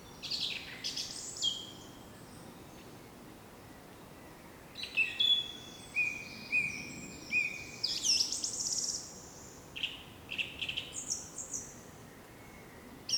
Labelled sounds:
Song Thrush (Turdus philomelos)
- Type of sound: song